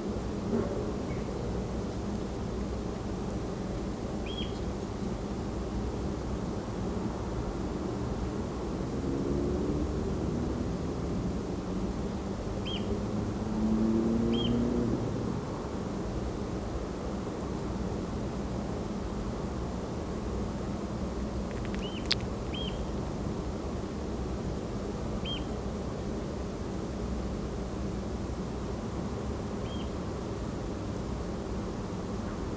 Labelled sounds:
Eurasian Oystercatcher (Haematopus ostralegus)